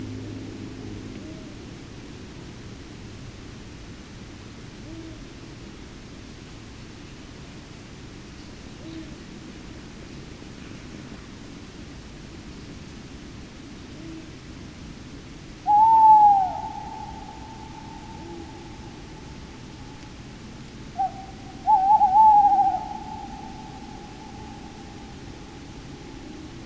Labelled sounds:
Tawny Owl (Strix aluco)
- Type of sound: song
- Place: Rörsby, Uppsala, Uppsala län, Sweden
- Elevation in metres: 30
- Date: 2021-02-01 20:16
- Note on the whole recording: Asio otus 00:00.0-01:22.8, 03:13.7-03:58, 13:13.5-14:30.3 Strix uralensis 08:21.8-11:42.4 Strix aluco turf war with neighbours 11:03.6-12:38.5 Strix aluco cat like calls 01:37.3-02:55.0